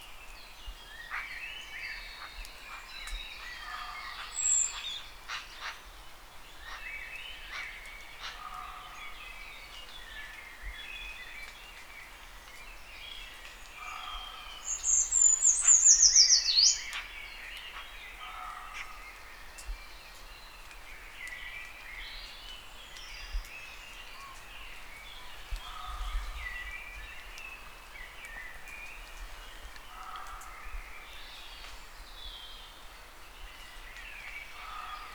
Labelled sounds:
Eurasian Treecreeper (Certhia familiaris)